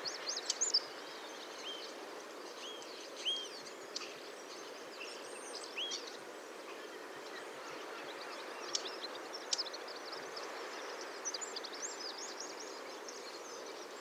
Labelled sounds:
Sedge Warbler (Acrocephalus schoenobaenus)
- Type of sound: call